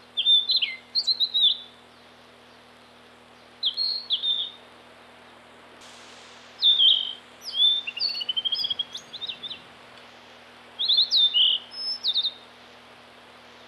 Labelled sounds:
Blue-and-white Flycatcher (Cyanoptila cyanomelana)
- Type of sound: song